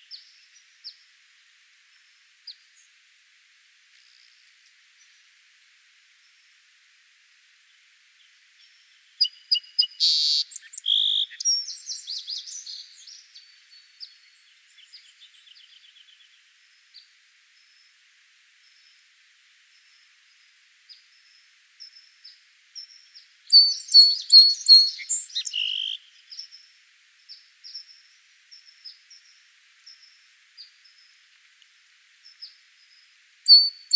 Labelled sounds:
Song Sparrow (Melospiza melodia)
- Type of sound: song